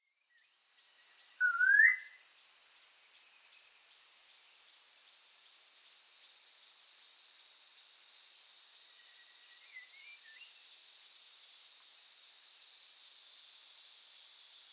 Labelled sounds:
Blue-naped Pitta (Hydrornis nipalensis)
- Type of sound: song
- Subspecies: hendeei
- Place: Protected Forest south of R13, Luang Prabang, Laos
- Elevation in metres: 500
- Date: 2022-04-16 07:30
- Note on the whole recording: Singing on or close to ground in dense secondary growth with bamboo, on edge of farmland and forest